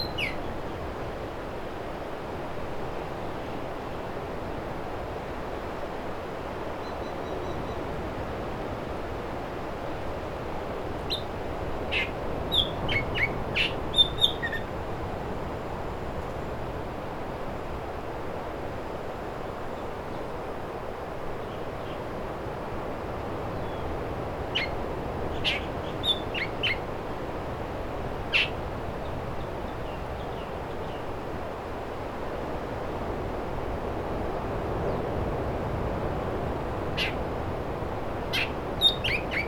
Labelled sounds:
Cook Reed Warbler (Acrocephalus kerearako)
- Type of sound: song